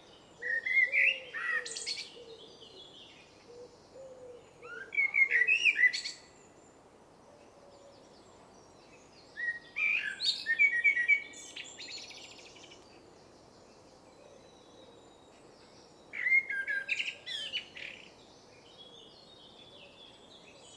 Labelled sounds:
Common Blackbird (Turdus merula)
- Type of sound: song